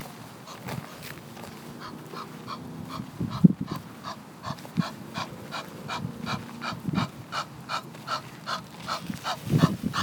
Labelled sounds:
Egyptian Goose (Alopochen aegyptiaca)
- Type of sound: call
- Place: Lake Balboa, United States
- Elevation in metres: 100
- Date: 2014-09-12 17:27